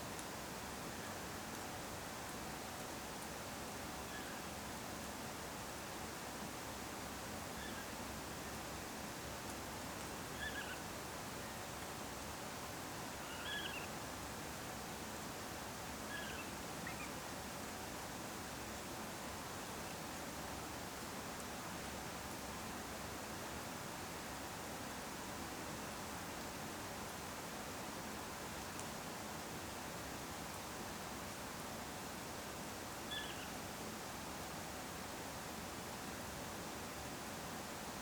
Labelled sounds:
Bar-tailed Godwit (Limosa lapponica)
- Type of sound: nocturnal flight call
- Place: Dunkerque, Nord, Hauts-de-France, France
- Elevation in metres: 10
- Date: 2021-04-19 01:29